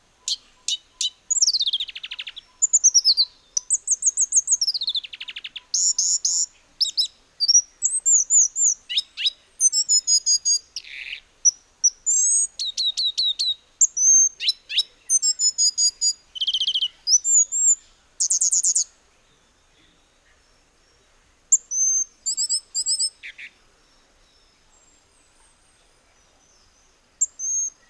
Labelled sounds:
Cassin's Flycatcher (Muscicapa cassini)
- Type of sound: song